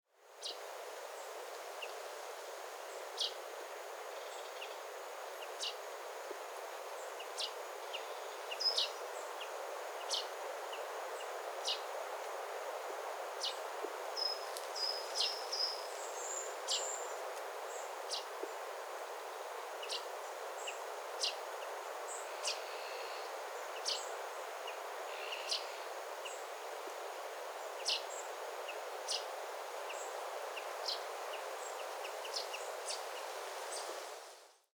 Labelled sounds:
Common Chaffinch (Fringilla coelebs)
- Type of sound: begging call, call, hatchling or nestling
- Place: observatorio del acebrón, el rocío, huelva, andalucía, Spain
- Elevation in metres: 10
- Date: 2022-07-02 16:47